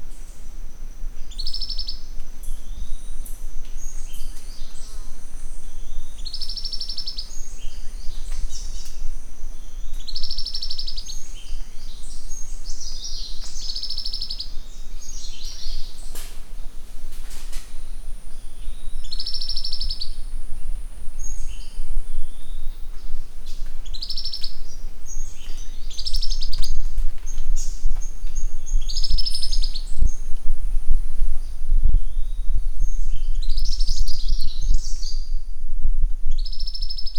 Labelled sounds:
Blue-crowned Manakin (Lepidothrix coronata)
- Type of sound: song